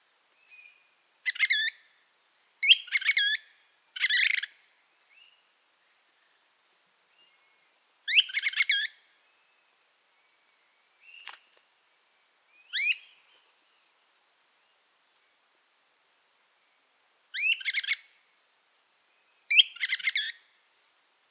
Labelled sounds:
Nutting's Flycatcher (Myiarchus nuttingi)
- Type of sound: call